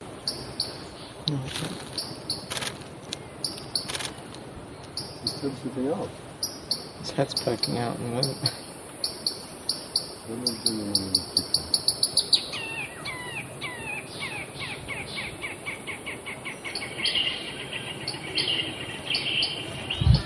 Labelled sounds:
Green Malkoha (Ceuthmochares australis)
- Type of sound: call, song
- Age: adult
- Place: Amani nature reserve, East Usambara, Tanga, Tanzania
- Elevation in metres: 900
- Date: 2022-11-16 8:37